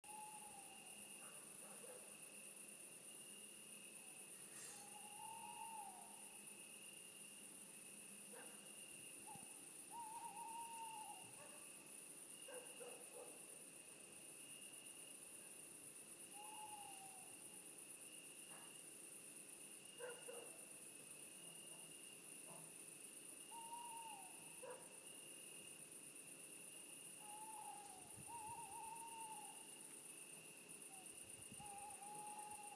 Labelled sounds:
Tawny Owl (Strix aluco)
- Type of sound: song
- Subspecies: aluco
- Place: Spoleto, Provincia di Perugia, Umbria, Italy
- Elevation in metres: 600
- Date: 2016-08-08 22:00
- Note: Birds singing from the wood